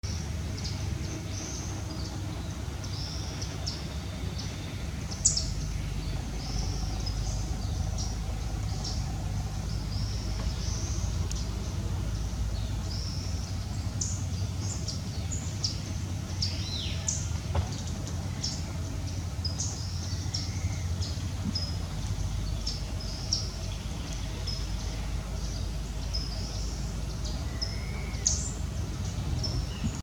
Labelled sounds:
American Redstart (Setophaga ruticilla)
- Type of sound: call
- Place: Kelseyville, Lake County, California, United States
- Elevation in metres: 400
- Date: 2019-09-09 10:28
- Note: An apparent American Redstart calling a few times with sharp single chip notes among other sps. in a riparian thicket. The first call is at about 5 secs. in, and is repeated 3 more times through the recording. Though this does sound and graph as a good match to American Redstart, further ID comment is requested to confirm